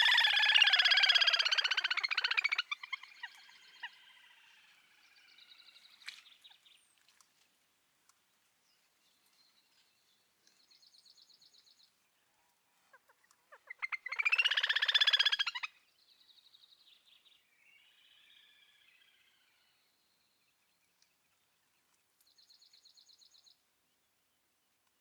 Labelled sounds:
Little Grebe (Tachybaptus ruficollis)
- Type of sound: song